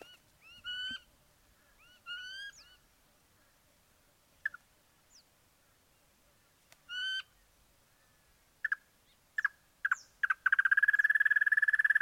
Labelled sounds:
Singing Honeyeater (Gavicalis virescens)
- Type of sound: call